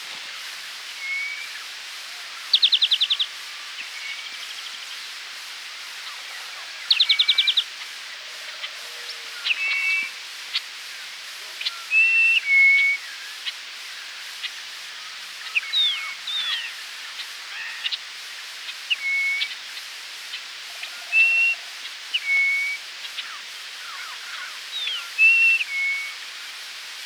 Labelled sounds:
Scarlet-headed Blackbird (Amblyramphus holosericeus)
- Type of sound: call, subsong
- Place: Fazenda Rio Negro, Rio Negro, Aquidauana, Mato Grosso do Sul, Brazil
- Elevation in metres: 115
- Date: 1999-06-01 7:28